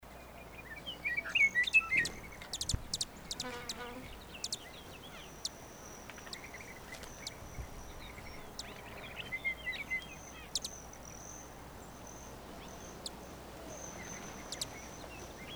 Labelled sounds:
Broad-tailed Hummingbird (Selasphorus platycercus)
- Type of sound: call
- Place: Portal, Arizona, United States
- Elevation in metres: 1400
- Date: 2013-04-24 17:07
- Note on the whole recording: calls of female at start, then with wing whine, calls of male as well